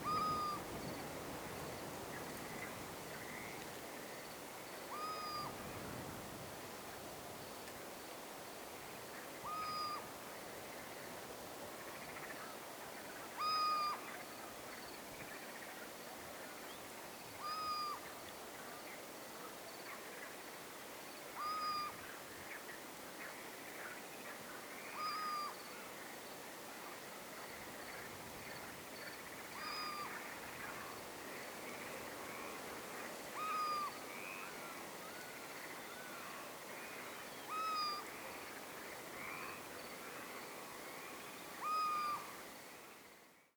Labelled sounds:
Little Owl (Athene noctua)
- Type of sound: song